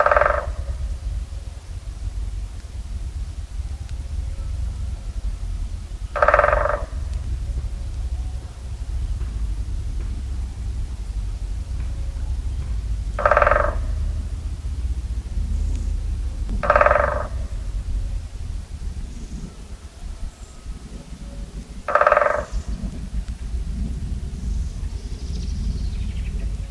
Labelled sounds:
Great Spotted Woodpecker (Dendrocopos major)